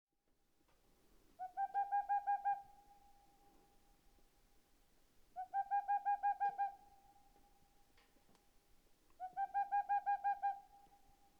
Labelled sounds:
Boreal Owl (Aegolius funereus)
- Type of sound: song
- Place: Bergtäkten, Ransberg, Tibro Västergötland, Sweden
- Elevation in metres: 200
- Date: 2020-05-21 01:04